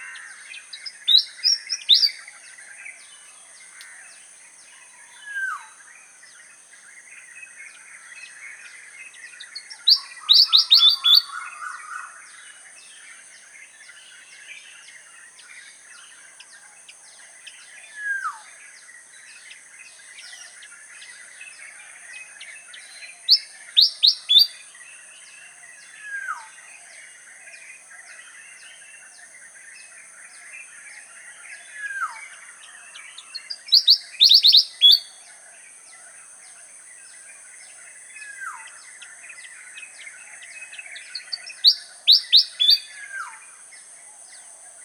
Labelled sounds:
Malaysian Pied Fantail (Rhipidura javanica)
- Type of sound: song